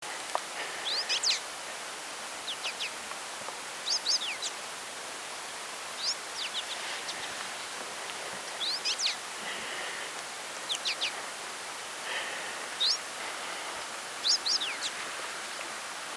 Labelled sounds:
Twite (Linaria flavirostris)
- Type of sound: call
- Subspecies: brevirostris
- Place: Stepantsminda (Kazbegi), Caucasius Mountains, Georgia
- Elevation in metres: 2600
- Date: 2013-05-06 15:00